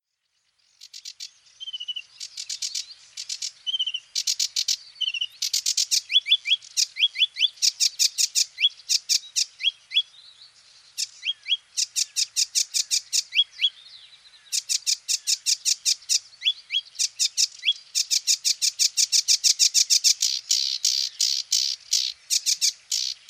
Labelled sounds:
Sedge Warbler (Acrocephalus schoenobaenus)
- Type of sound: song
- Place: Vanhankaupunginlahti, Helsinki, Uusimaa, Finland
- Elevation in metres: 0
- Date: 2020-05-19 20:35